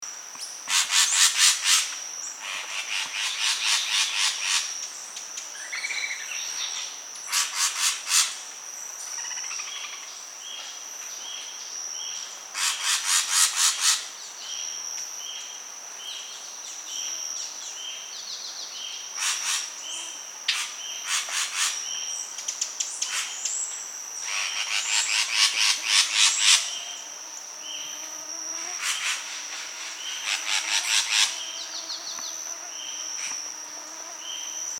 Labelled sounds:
Red-throated Ant Tanager (Habia fuscicauda)
- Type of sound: call
- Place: Rancho Naturalista, Costa Rica
- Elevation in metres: 950
- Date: 2016-12-09 11:27